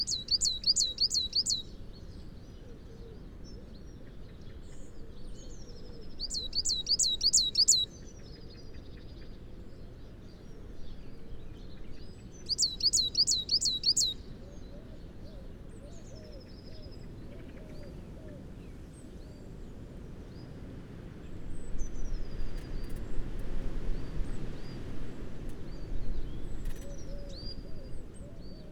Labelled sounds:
Coal Tit (Periparus ater)
- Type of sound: call
- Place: Ryedale District (near Helperthorpe), North Yorkshire, England, United Kingdom
- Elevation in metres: 80
- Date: 2018-01-27 07:58